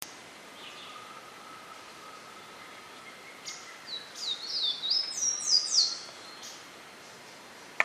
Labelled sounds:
Golden-crowned Warbler (Basileuterus culicivorus)
- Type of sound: song
- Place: Porto Estrela, Mato Grosso, Brazil
- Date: 2017-09-03 06:00